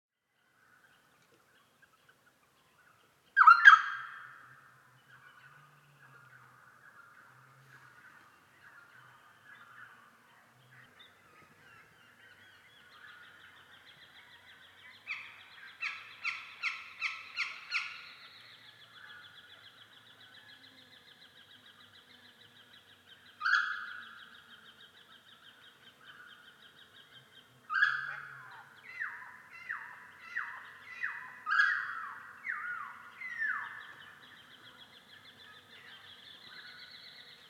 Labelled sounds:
Noisy Friarbird (Philemon corniculatus)
- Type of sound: call
- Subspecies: monachus
- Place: Gilgai Wetland, Pilliga, New South Wales, Australia
- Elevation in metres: 220
- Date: 2020-06-27 16:00